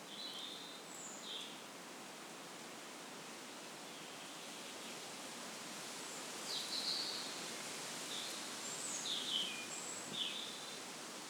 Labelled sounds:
Eurasian Blackcap (Sylvia atricapilla)
- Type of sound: song